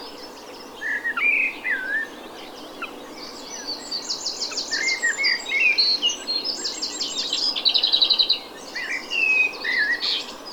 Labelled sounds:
Common Blackbird (Turdus merula)
- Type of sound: song
- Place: Carentan les Marais, Manche, Normandie, France
- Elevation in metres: 0
- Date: 2019-05-05 07:30